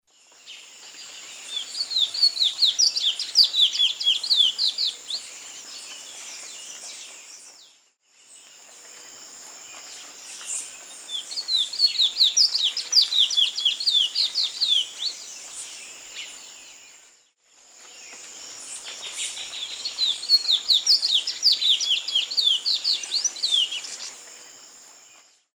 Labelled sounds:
Thick-billed Seed Finch (Sporophila funerea)
- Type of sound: song
- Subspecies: aethiops
- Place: Esmeraldas: San Miguel, Río Cayapas, Ecuador
- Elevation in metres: 70